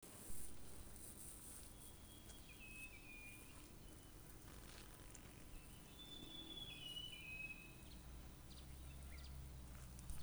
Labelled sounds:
Black-headed Sibia (Heterophasia desgodinsi)
- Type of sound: song
- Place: Bao Shan Shi, Yun Nan Sheng, China
- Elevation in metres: 1600
- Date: 2023-01-26 18:36